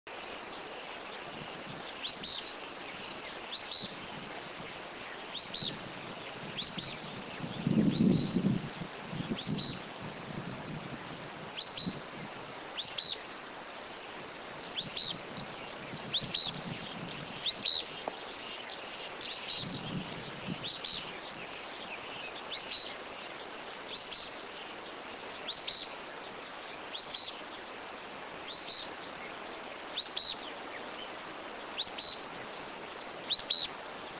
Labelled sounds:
Pale-breasted Spinetail (Synallaxis albescens)
- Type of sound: song
- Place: São Domingos, State of Goiás, Brazil
- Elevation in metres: 776
- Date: 2014-08-19 09:30
- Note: Cerrado. Wind